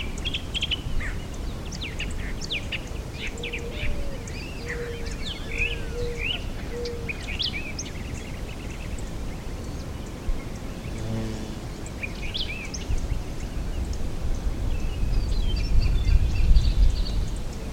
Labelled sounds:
White-eyed Vireo (Vireo griseus)
- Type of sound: song